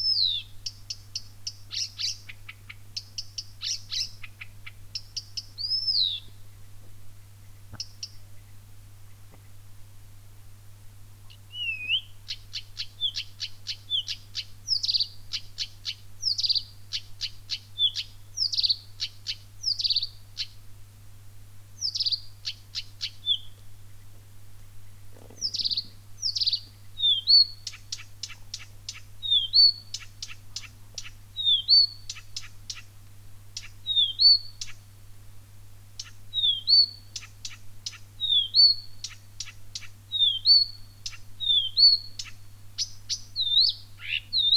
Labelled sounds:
Blyth's Reed Warbler (Acrocephalus dumetorum)
- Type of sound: song